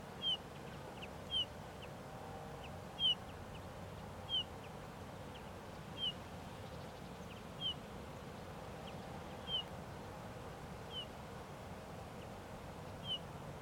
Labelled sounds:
Eurasian Bullfinch (Pyrrhula pyrrhula)
- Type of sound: call
- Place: Carolles, Manche, Normandie, France
- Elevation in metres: 40
- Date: 2021-10-27 08:30